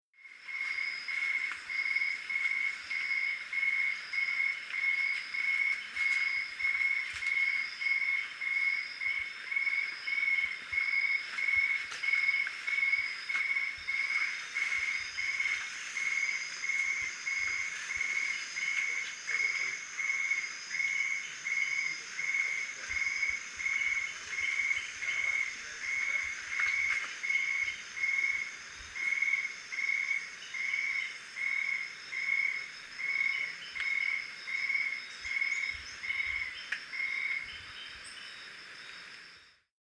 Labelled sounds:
Tatama Tapaculo (Scytalopus alvarezlopezi)
- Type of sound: song
- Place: PN Tatamá, Montezuma trail near Pueblo Rico, Risaralda, Colombia
- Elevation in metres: 1600
- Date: 2010-01-01 09:40